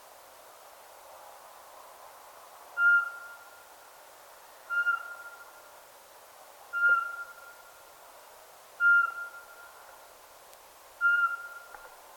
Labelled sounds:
Eurasian Pygmy Owl (Glaucidium passerinum)
- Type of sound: song